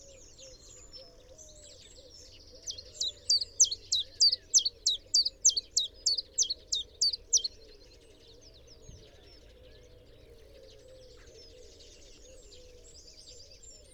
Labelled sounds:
Common Chiffchaff (Phylloscopus collybita)
- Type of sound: call
- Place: Ryedale District (near Helperthorpe), North Yorkshire, England, United Kingdom
- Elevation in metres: 80
- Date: 2017-04-16 06:49